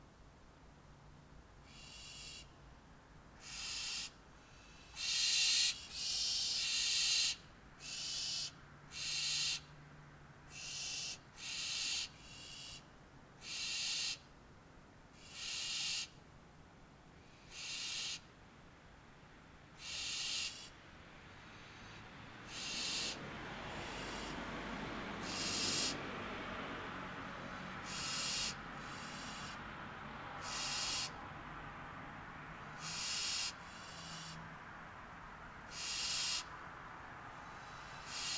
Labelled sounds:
Western Barn Owl (Tyto alba)
- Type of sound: begging call, call
- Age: adult, nestling
- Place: Leszno (near Lipno), Leszno, Wielkopolskie, Poland
- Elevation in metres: 100
- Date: 2021-10-31 04:16
- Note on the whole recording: Nestlings (5 pull.) in the nest (air duct on the top of 4 storey buidling). Recorder: Zoom H5. Adult: 1: 27s. The same birds and location as on XC691986